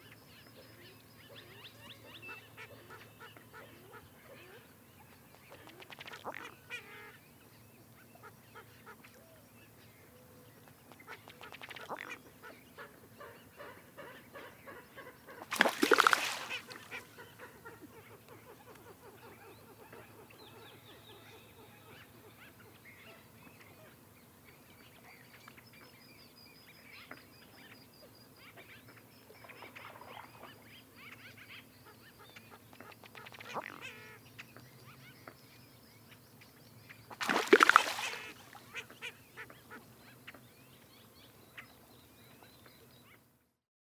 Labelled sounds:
Ruddy Duck (Oxyura jamaicensis)